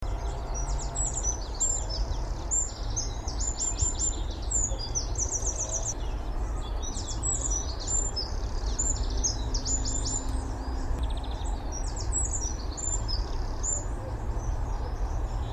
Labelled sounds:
Eurasian Wren (Troglodytes troglodytes)
- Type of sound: song
- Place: Parque de Lazer do Castelinho (near Vila Nova de Cerveira), Vila Nova de Cerveira, Viana do Castelo, Portugal
- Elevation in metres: 0
- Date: 2018-04-21 09:16